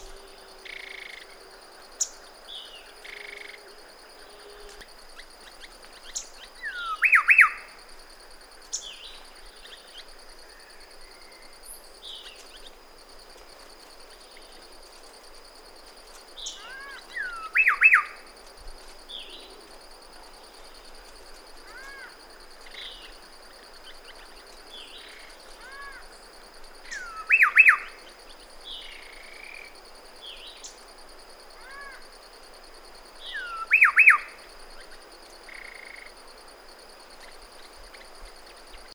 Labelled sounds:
Moustached Wren (Pheugopedius genibarbis)
- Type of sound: canto